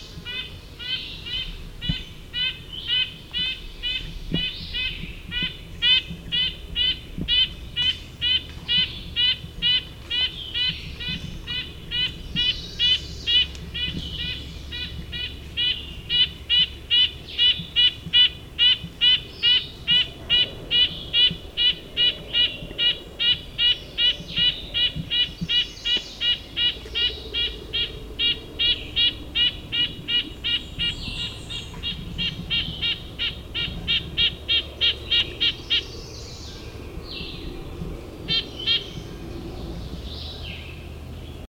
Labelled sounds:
Red-breasted Nuthatch (Sitta canadensis)
- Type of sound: call